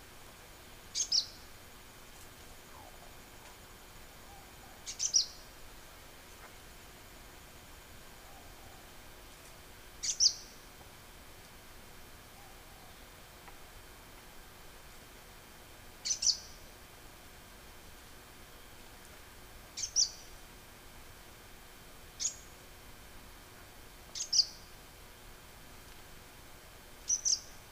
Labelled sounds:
Grey-breasted Prinia (Prinia hodgsonii)
- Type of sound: call